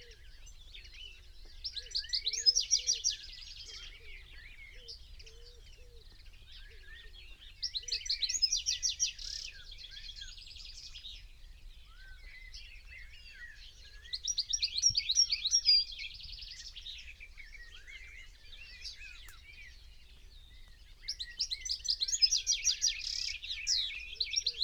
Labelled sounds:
European Goldfinch (Carduelis carduelis)
- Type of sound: song